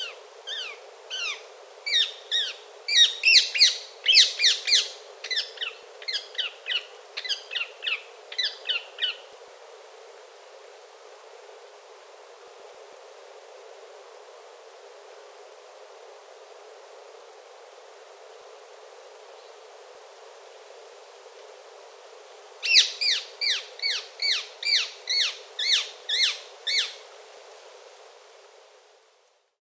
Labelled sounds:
Rose-ringed Parakeet (Psittacula krameri)
- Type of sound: song